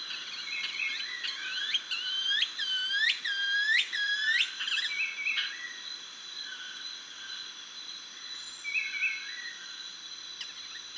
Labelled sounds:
Northern Barred Woodcreeper (Dendrocolaptes sanctithomae)
- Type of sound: song